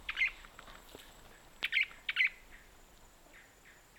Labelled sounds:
Southern White-fringed Antwren (Formicivora grisea)
- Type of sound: call
- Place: South of Palermo, Bolivia
- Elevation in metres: 190
- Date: 2021-05-12 16:26
- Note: in serrado with many stunted trees